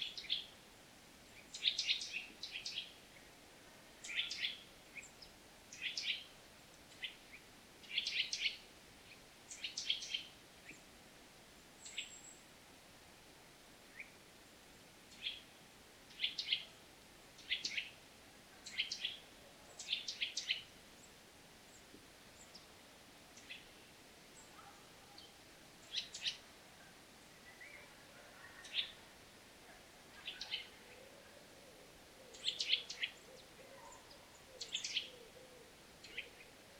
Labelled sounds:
Eurasian Nuthatch (Sitta europaea)
- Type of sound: call